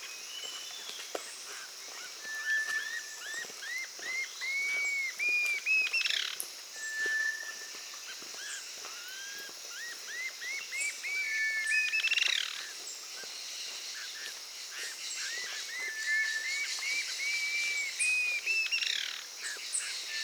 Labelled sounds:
Bronzy Jacamar (Galbula leucogastra)
- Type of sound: song
- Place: Santos Mercado (near Mil Kilos), Federico Roman, Departamento de Pando, Bolivia
- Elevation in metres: 150
- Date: 2023-09-15 07:28